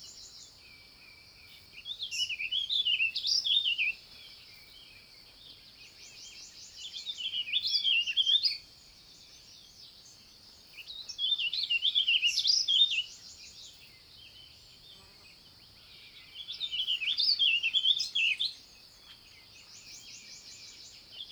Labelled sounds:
Warbling Vireo (Vireo gilvus)
- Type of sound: song
- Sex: male
- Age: adult
- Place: Honker Bay, Land Between the Lakes, Lyon Co., KY, United States
- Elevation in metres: 110
- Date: 2023-05-23 10:00
- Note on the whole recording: Male singing from sweet gum tree near nest on shore of lake